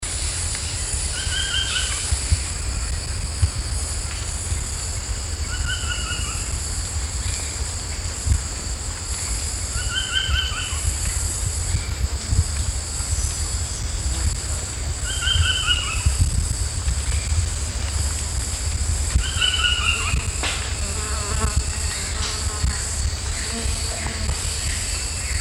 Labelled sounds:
Buff-throated Foliage-gleaner (Automolus ochrolaemus)
- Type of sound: song
- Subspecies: turdinus
- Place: Orellana: 'Maxus' road km 37 (27 km SSE Pompeya), Ecuador
- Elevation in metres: 250
- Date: 1994-10-28 16:50